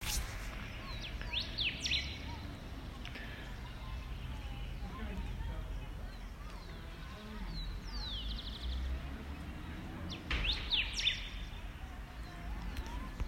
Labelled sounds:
Golden-billed Saltator (Saltator aurantiirostris)
- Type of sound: song
- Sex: male
- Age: adult
- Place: Nuestra Senora De La Paz (near La Paz), Murillo, Departamento de La Paz, Bolivia
- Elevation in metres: 3400
- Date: 2022-01-22 08:36